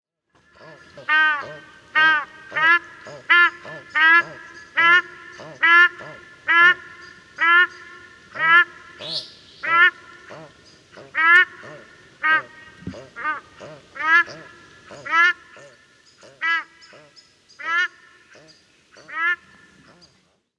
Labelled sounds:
Australian Shelduck (Tadorna tadornoides)
- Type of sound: call
- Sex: female, male
- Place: Congelin Dam, Dryandra Woodland, Western Australia, Australia
- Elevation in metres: 280
- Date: 2017-07-25 07:30